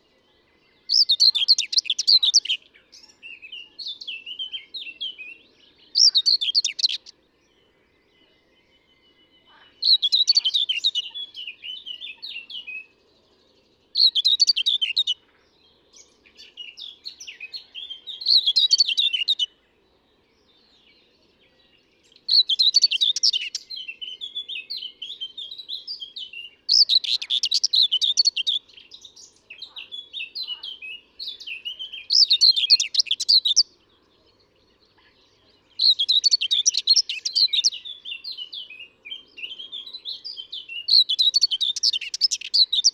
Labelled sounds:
Common Whitethroat (Curruca communis)
- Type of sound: song